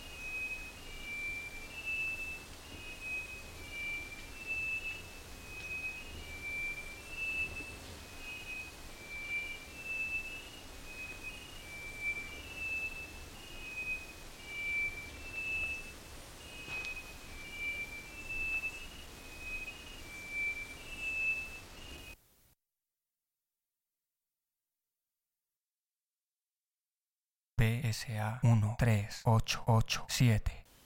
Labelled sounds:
Chestnut-breasted Wren (Cyphorhinus thoracicus)
- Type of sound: song